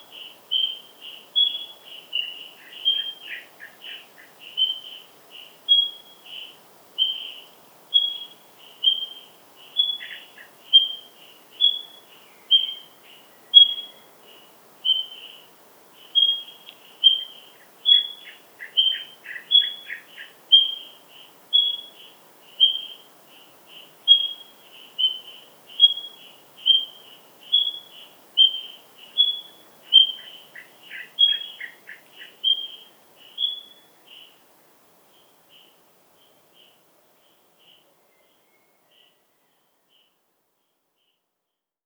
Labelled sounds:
Olive Sunbird (Cyanomitra olivacea)
- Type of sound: song